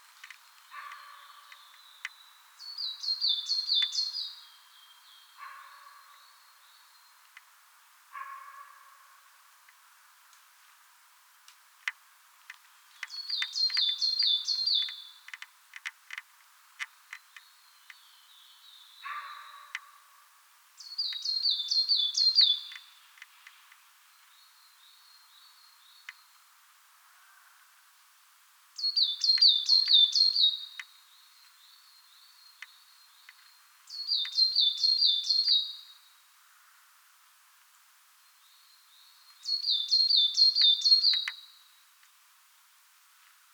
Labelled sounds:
Coal Tit (Periparus ater)
- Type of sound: song